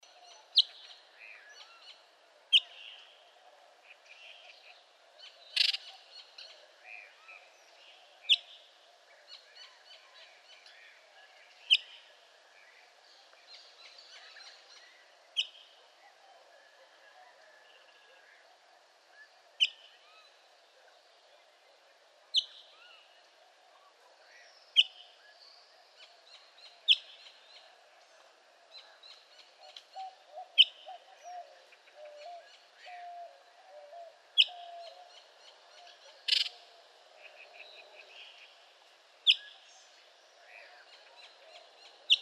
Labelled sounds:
Streak-backed Oriole (Icterus pustulatus)
- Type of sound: call
- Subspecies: microstictus
- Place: Los Hornos, Cajeme, Sonora, Mexico
- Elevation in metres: 40
- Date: 2018-05-08 18:42
- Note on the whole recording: adult male, calling from leafless branch on side of large cottonwood; chert calls and a few short, hard rattles